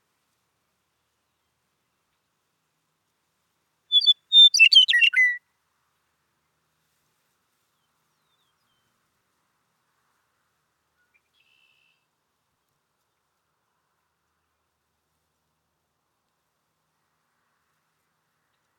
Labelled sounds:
Western Meadowlark (Sturnella neglecta)
- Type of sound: song